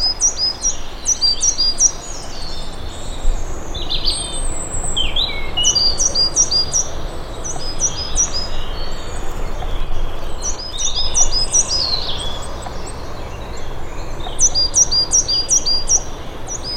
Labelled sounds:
Coal Tit (Periparus ater)